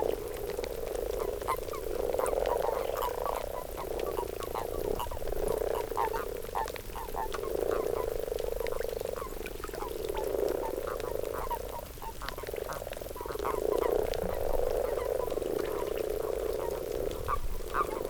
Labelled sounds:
Common Frog (Rana temporaria)
- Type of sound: advertisement call